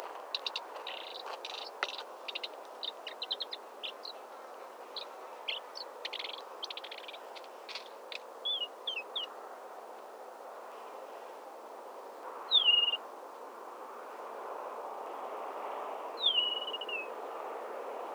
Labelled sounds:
Desert Wheatear (Oenanthe deserti)
- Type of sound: call, song
- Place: Tizgaghine, Province d'Errachidia, Drâa-Tafilalet, Morocco
- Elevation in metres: 1000
- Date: 2024-03-10 12:30